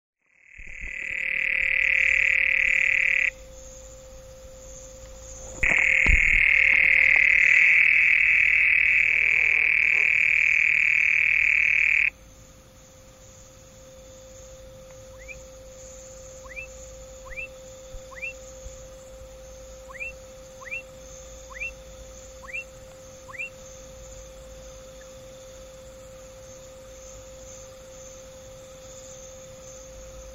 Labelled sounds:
Rhinella granulosa
- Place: Amazonas, 14 kilometer east of Manacapuru, Brazil
- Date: 1985-11-25 23:20
- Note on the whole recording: ID by Hoogmoed: Bufo granulosus